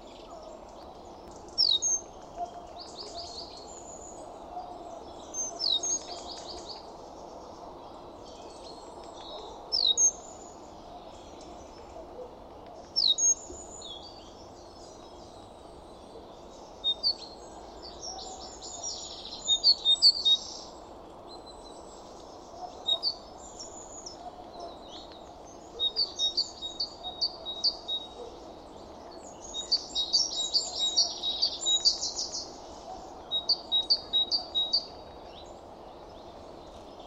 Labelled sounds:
Great Tit (Parus major)
- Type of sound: song